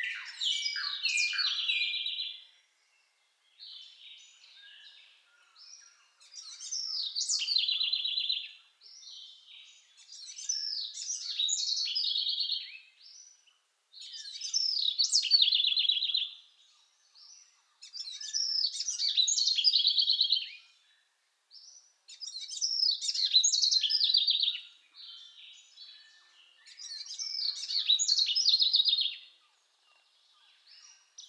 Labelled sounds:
House Wren (Troglodytes aedon)
- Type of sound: song